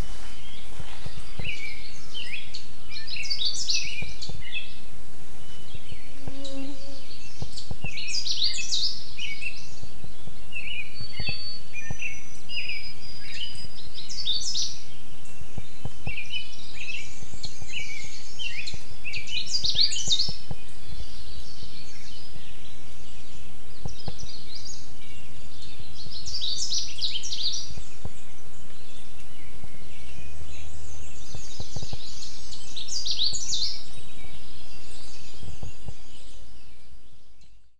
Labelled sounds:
Canada Warbler (Cardellina canadensis)